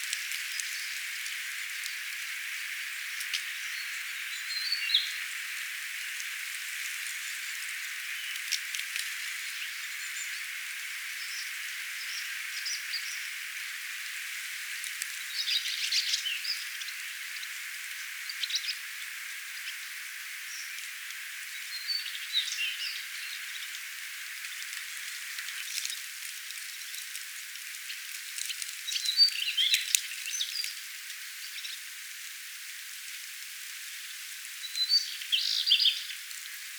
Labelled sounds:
Daurian Redstart (Phoenicurus auroreus)
- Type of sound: song